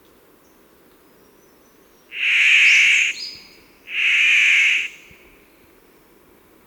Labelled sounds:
Paradise Riflebird (Ptiloris paradiseus)
- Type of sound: call
- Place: Whian Whian, Lismore City Council, New South Wales, Australia
- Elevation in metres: 300
- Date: 2019-08-04 08:30
- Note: Bird is feeding probing for insects under bark of Flooded gum (Euc. grandis), calling every 3 to 4 minutes regularly , usually a single call but on this occasion a double